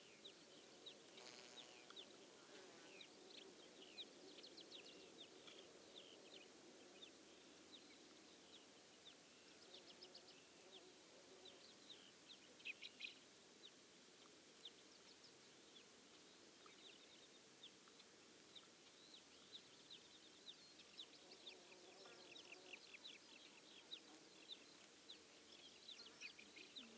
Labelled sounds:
Isabelline Wheatear (Oenanthe isabellina)